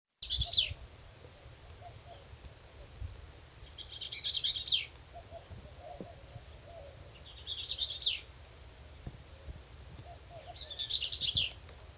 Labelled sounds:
Bell's Vireo (Vireo bellii)
- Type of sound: song
- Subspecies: arizonae
- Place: Cibola, La Paz County, Arizona, United States
- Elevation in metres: 70
- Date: 2020-05-12 08:30